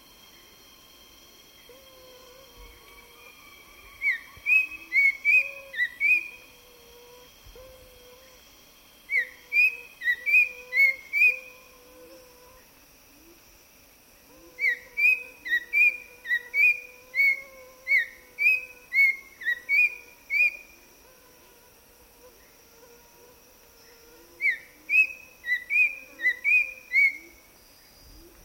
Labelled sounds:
Olive Flyrobin (Kempiella flavovirescens)
- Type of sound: song